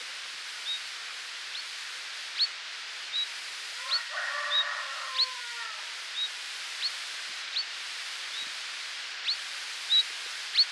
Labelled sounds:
Crimson-fronted Cardinal (Paroaria baeri)
- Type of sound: dawn song
- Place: Rio do Coco, Caseara, Tocantins, Brazil
- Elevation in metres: 165
- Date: 1999-09-21 5:30